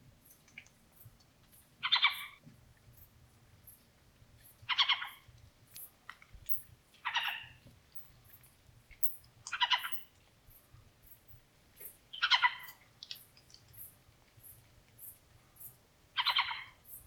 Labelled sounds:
Little Owl (Athene noctua)
- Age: adult
- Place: Arrondissement de Montbard (near Chassey), Côte-d'Or, Bourgogne-Franche-Comté, France
- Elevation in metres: 311
- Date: 2021-08-19 21:00
- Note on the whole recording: Recorded with a parabolic reflector at about 25 meters